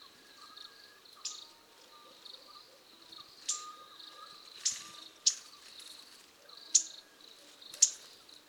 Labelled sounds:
Cetti's Warbler (Cettia cetti)
- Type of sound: call
- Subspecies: albiventris
- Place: Aquoel, Kazakhstan
- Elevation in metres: 180
- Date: 2011-04-14 20:18